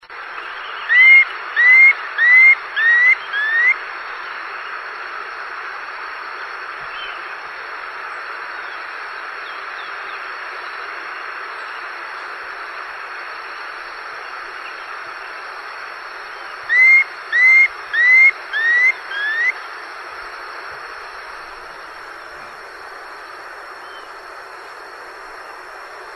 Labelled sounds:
Planalto Tyrannulet (Phyllomyias fasciatus)
- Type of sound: song
- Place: Casca d'Anta, Parque Nacional da Serra da Canastra, SW Minas Gerais, Brazil
- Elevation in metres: 835
- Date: 1998-12-24 07:26